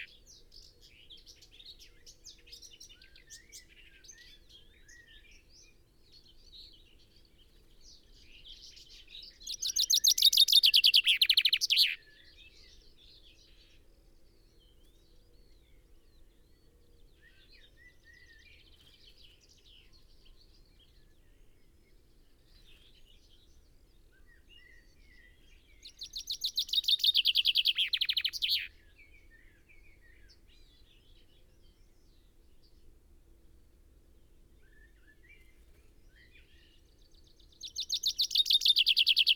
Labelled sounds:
Common Chaffinch (Fringilla coelebs)
- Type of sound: song